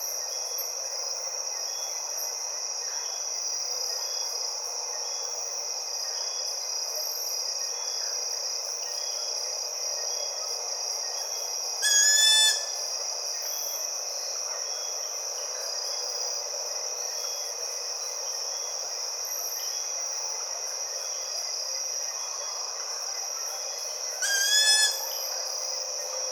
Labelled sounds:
Jamaican Owl (Asio grammicus)
- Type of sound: begging call